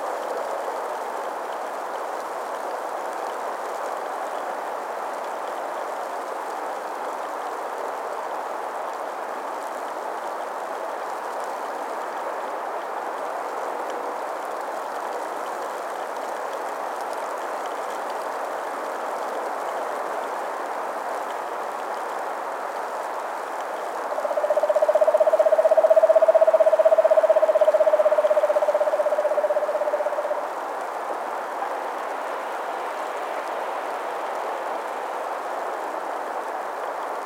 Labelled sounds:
Eastern Screech Owl (Megascops asio)
- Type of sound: call